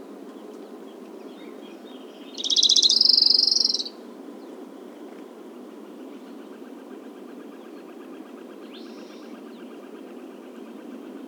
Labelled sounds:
Orange-crowned Warbler (Leiothlypis celata)
- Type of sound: song